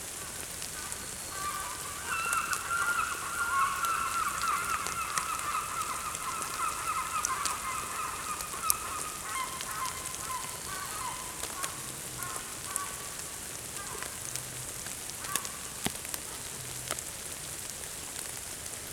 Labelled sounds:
Vega Gull (Larus vegae)
- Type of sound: call, flight call, song
- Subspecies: mongolicus
- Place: Kabansky District, Buryatiya Republits, Russian Federation
- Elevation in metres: 460
- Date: 2019-06-21 05:00